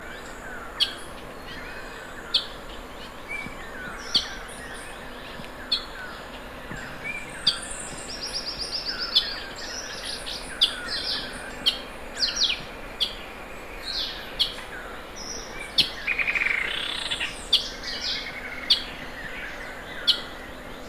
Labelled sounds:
White-lined Tanager (Tachyphonus rufus)
- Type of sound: call
- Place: Morrocoy NP, Falcon, Venezuela
- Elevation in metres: 0
- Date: 1997-02-02 06:00
- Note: ID certainty 100%. (Archiv. tape 52 side B track 28 seq. A)